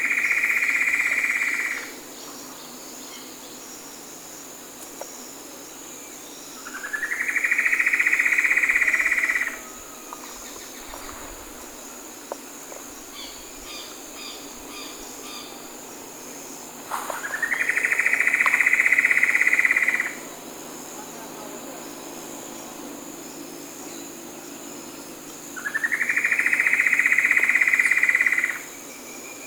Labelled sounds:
Plumbeous Antbird (Myrmelastes hyperythrus)
- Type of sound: song